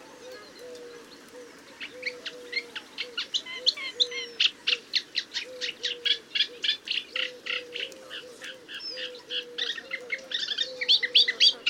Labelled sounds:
Eurasian Reed Warbler (Acrocephalus scirpaceus)
- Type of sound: song